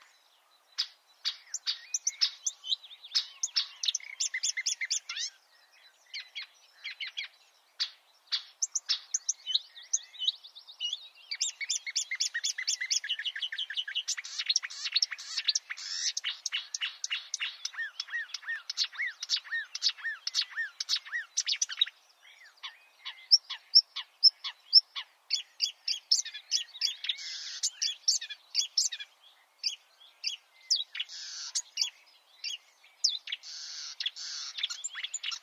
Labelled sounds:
Marsh Warbler (Acrocephalus palustris)
- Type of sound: song